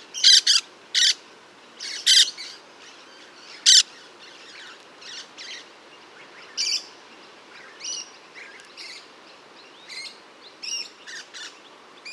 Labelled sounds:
Musk Lorikeet (Glossopsitta concinna)
- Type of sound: call